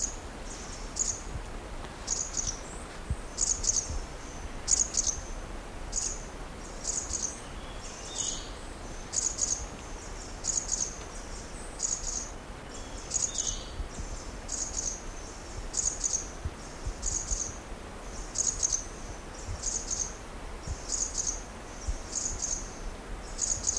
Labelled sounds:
Lesser Violetear (Colibri cyanotus)
- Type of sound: song
- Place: Soatá, Alto Onzaga, Santander, Colombia
- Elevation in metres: 2500
- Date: 2005-10-02 8:45